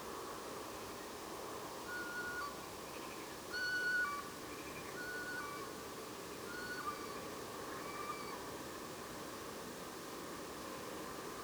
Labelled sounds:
Great Spotted Cuckoo (Clamator glandarius)
- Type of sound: nocturnal flight call
- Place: Premià de Mar, Spain
- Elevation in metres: 0
- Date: 2023-04-26 03:00